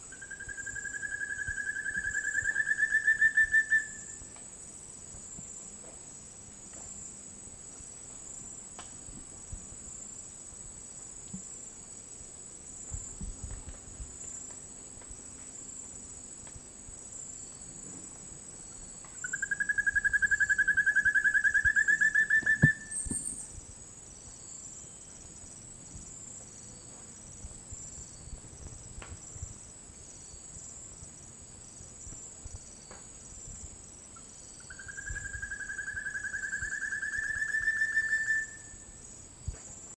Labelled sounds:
Black-headed Antthrush (Formicarius nigricapillus)
- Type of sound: song